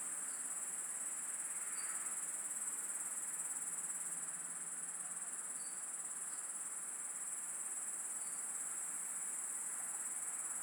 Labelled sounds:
Short-toed Treecreeper (Certhia brachydactyla)
- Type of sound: call